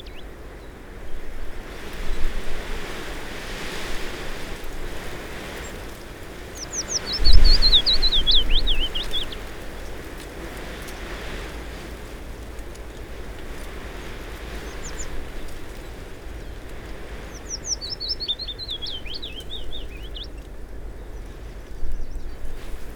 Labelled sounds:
Willow Warbler (Phylloscopus trochilus)
- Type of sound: song